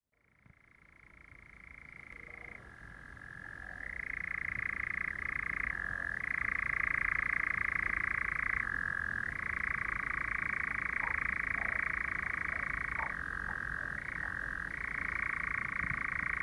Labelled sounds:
European Nightjar (Caprimulgus europaeus)
- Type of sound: song
- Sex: male
- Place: Soest, Soest, Utrecht, Netherlands
- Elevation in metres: 20
- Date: 2019-06-17 23:21
- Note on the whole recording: Roedeer in the background